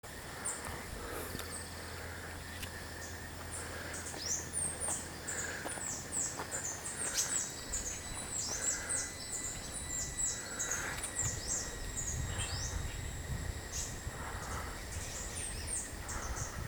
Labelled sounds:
Scarlet-collared Flowerpecker (Dicaeum retrocinctum)
- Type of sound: song
- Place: Puerto Galera, Oriental Mindoro, MIMAROPA, Philippines
- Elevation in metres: 340
- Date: 2016-10-25 08:00